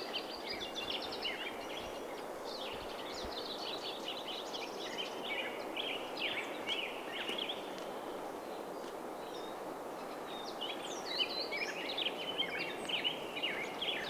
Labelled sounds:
Red-breasted Sapsucker (Sphyrapicus ruber)
- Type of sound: drumming